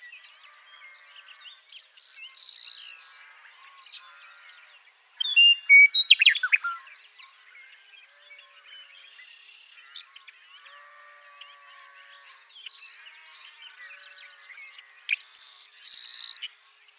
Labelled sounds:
Western Meadowlark (Sturnella neglecta)